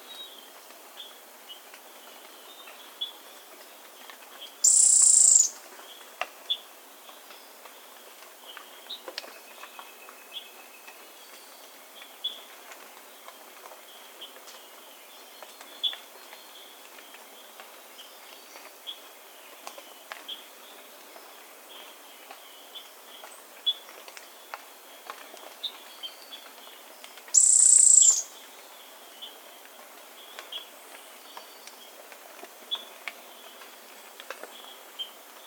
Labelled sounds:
Spotted Barbtail (Premnoplex brunnescens)
- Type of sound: song